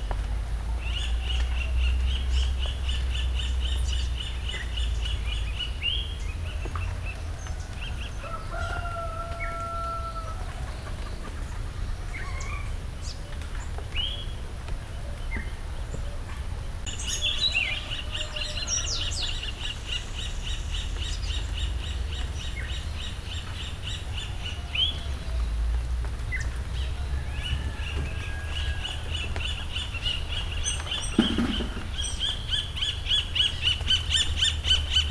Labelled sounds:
Roadside Hawk (Rupornis magnirostris)
- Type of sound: song